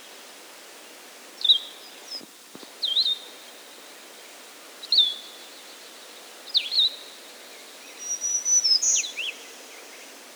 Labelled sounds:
Blue-headed Vireo (Vireo solitarius)
- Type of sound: song